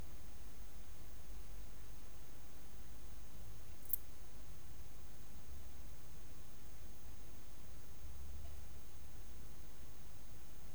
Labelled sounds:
Stal's Saddle Bush-cricket (Lluciapomaresius stalii)
- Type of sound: calling song, female song
- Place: Avila, Puerto de Serranillos, Spain
- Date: 1984-09-14